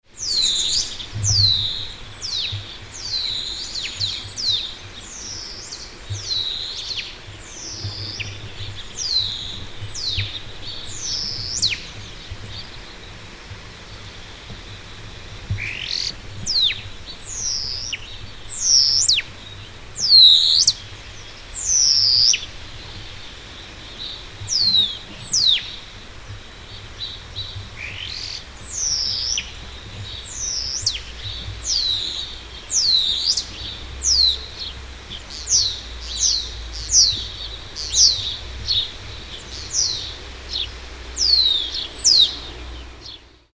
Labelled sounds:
Spotless Starling (Sturnus unicolor)
- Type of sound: call
- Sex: male
- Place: El Rocio, Huelva, Andalusia, Spain
- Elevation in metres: 10
- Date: 2006-04-21 08:00